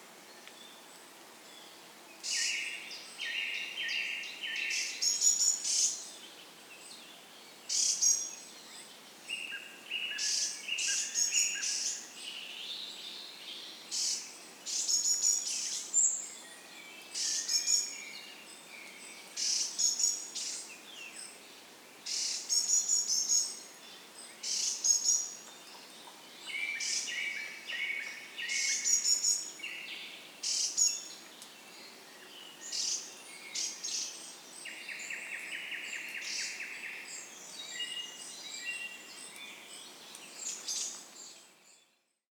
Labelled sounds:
Coal Tit (Periparus ater)
- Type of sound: call